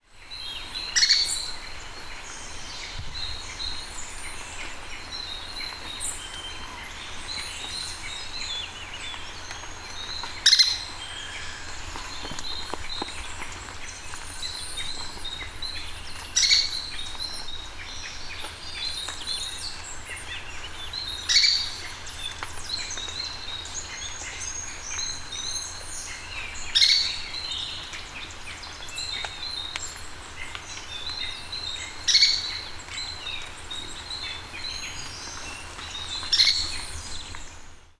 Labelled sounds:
Striped Treehunter (Thripadectes holostictus)
- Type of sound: call
- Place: Napo: 'Cabañas San Isidro', 1-2 km SW Cosanga, Ecuador
- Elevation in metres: 2100
- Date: 2024-03-10 07:25